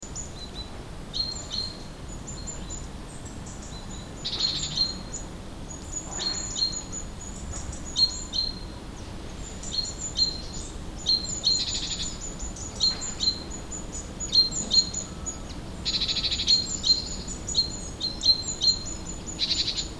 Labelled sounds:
Great Tit (Parus major)
- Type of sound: call
- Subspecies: major
- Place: Biscarrosse, Landes, Aquitaine, France
- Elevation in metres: 20
- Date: 2013-10-24 11:30
- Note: Two adult birds foraging in thick understorey and calling while we were walking on the track some metres away from them. Coastal mixed forest pines/oaks/strawberry trees. They were flying from branch to branch at about two metres above the ground